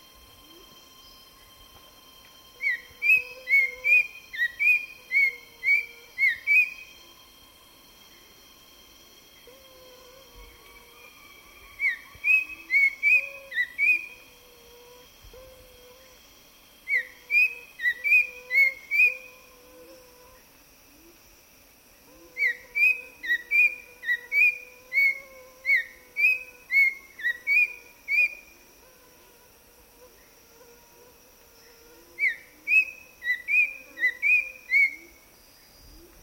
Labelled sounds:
Olive Flyrobin (Kempiella flavovirescens)
- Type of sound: song